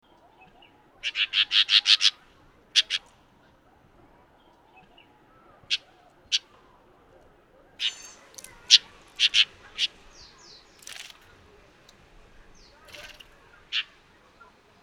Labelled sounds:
White-winged Black Tit (Melaniparus leucomelas)
- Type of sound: call
- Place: Simbo Resort, Lake Langano, Ethiopia
- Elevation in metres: 1600
- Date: 2014-12-27 17:00
- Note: calls from the same pair as in XC266888, in response to playback